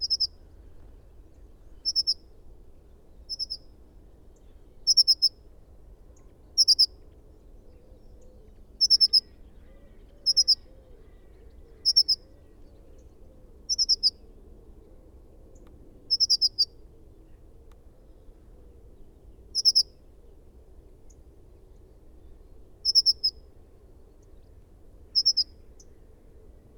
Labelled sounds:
Dunnock (Prunella modularis)
- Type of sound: call